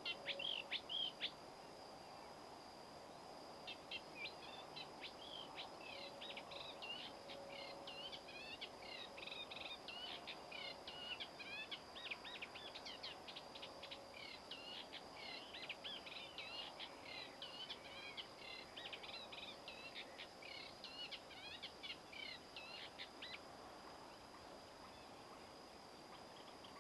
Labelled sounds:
Great Reed Warbler (Acrocephalus arundinaceus)